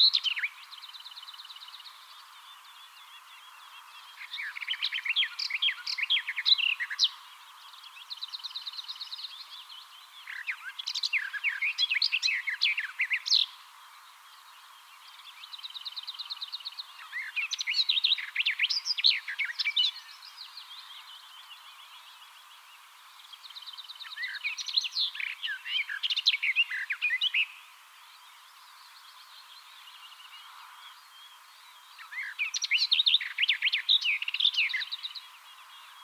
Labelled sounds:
Barred Warbler (Curruca nisoria)